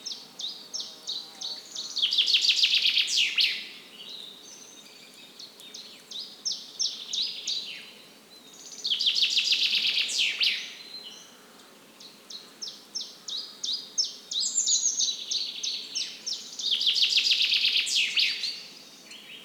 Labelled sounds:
Common Chaffinch (Fringilla coelebs)
- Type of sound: song